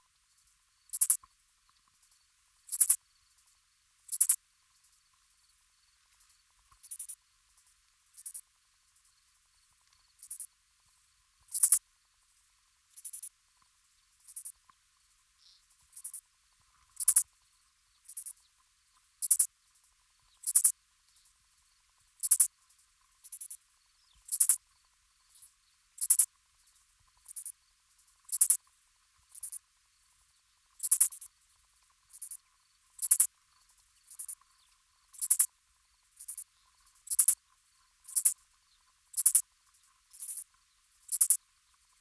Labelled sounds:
Fischer's Bush-cricket (Pholidoptera fallax)
- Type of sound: calling song
- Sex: male
- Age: adult
- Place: Lago di Filetto / Gran Sasso, Italy
- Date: 1978-08-12 17:30
- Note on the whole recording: Filename: phfa7806.wav; tape no.: U6g